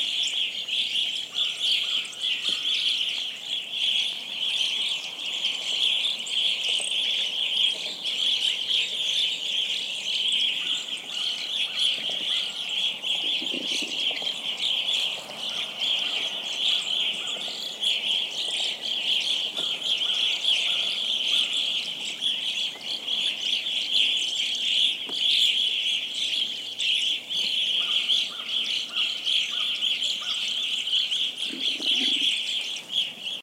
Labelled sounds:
Evening Grosbeak (Hesperiphona vespertina)
- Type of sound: call